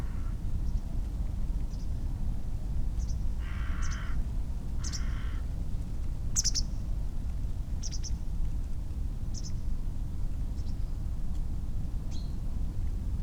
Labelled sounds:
White Wagtail (Motacilla alba)
- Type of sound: call, flight call, wing beats
- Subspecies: yarrellii
- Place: Ryedale District (near West Lutton), North Yorkshire, England, United Kingdom
- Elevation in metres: 130
- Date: 2022-12-28 09:05